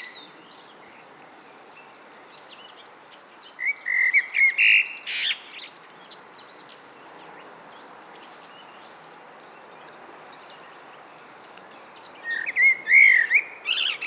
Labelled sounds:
Common Blackbird (Turdus merula)
- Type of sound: song